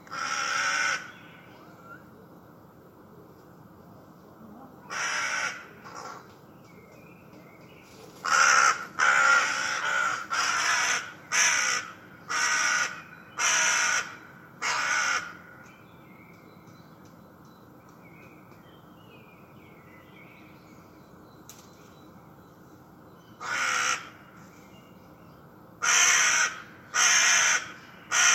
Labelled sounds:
Hooded Crow (Corvus cornix)
- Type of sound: alarm call